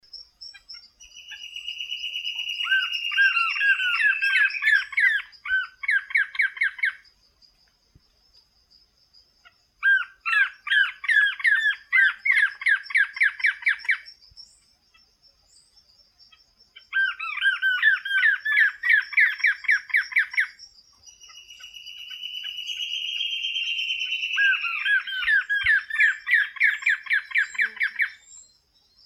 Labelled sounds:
Blackish Antbird (Cercomacroides nigrescens)
- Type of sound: song
- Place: Carajás National Park - Parauapebas - Pará - Brasíl, Brazil
- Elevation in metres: 200
- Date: 2017-04-21 11:00